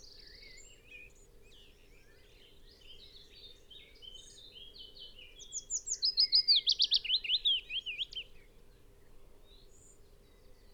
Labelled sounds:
Willow Warbler (Phylloscopus trochilus)
- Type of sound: song